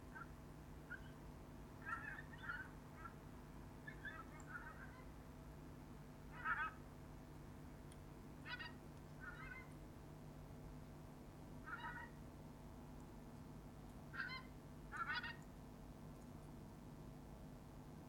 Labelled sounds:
Greater White-fronted Goose (Anser albifrons)
- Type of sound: nocturnal flight call
- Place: Jarrow, County Durham, Great Britain, United Kingdom
- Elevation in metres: 30
- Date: 2023-12-04 00:55
- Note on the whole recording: Pink-footed Anser brachyrhynchus is the expected species for the location, but this sounds more like Tundra Bean Anser serrirostris. EDIT 061223 - discussion on nocmig forums by experienced recorders concluded Greater White-fronted